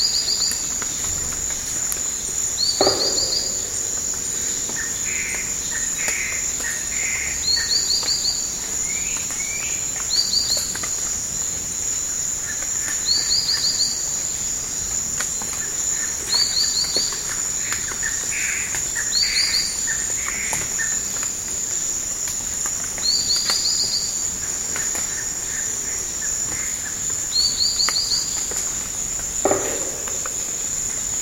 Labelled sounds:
White-lored Tyrannulet (Ornithion inerme)
- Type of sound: song
- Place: Moju, Para, Brazil
- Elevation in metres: 40
- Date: 2013-09-28 06:00
- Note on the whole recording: in selectively-logged primary forest